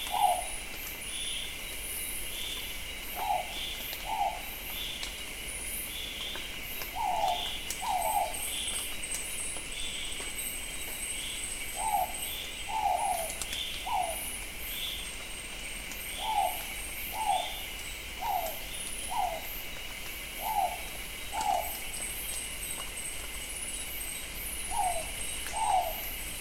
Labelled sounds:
Papuan Boobook (Ninox theomacha)
- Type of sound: song